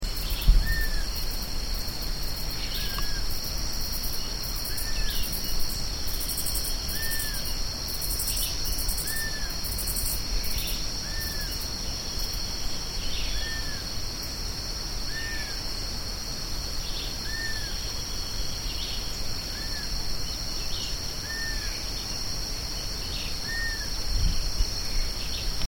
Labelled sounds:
Large-headed Flatbill (Ramphotrigon megacephalum)
- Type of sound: song
- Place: Morro do Cachorro, Blumenau, Santa Catarina, Brazil
- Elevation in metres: 500
- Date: 2009-01-13
- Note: Like calls of the Swainson's Flycatcher Myiarchus swainsoni